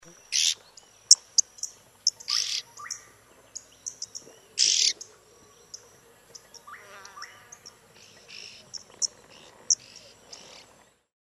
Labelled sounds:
Red-billed Oxpecker (Buphagus erythrorynchus)